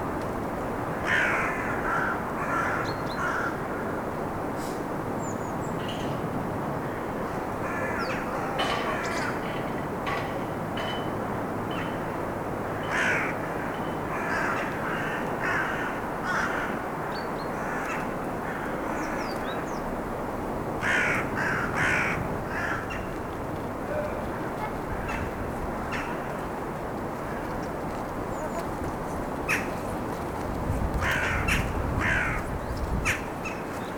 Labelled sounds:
Hooded Crow (Corvus cornix)